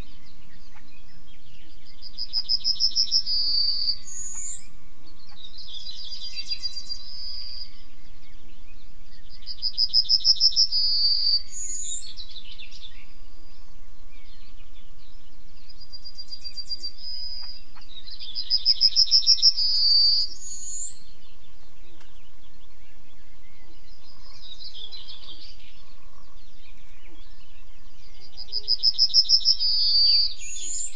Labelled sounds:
Yellowhammer (Emberiza citrinella)
- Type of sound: song